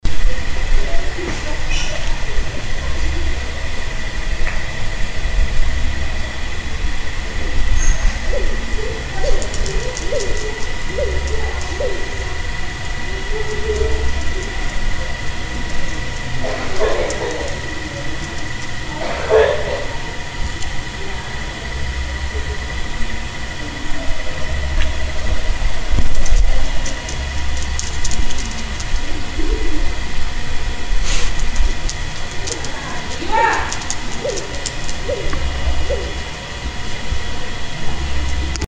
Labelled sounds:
Mottled Owl (Strix virgata)
- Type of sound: call
- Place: Libano, Tolima, Colombia
- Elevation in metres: 1500
- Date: 2013-02-15 23:00